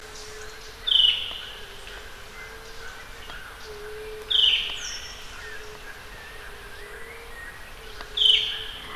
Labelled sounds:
Boat-billed Flycatcher (Megarynchus pitangua)
- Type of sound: call
- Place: Pluma Hidalgo, Oaxaca, Mexico
- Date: 2001-03-14 09:00
- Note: ID certainty 100%. (Archiv. tape 122 side B track 13 seq. A)